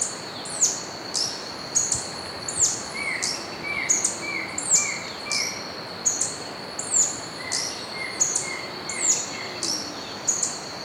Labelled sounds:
Lazuline Sabrewing (Campylopterus falcatus)
- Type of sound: song